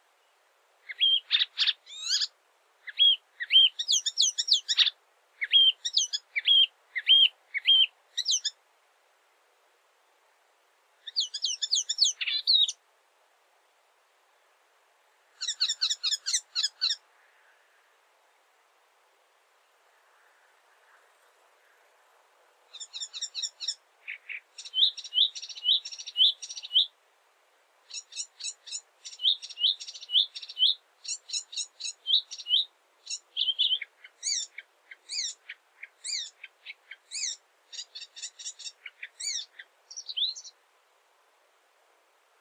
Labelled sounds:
Icterine Warbler (Hippolais icterina)
- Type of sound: song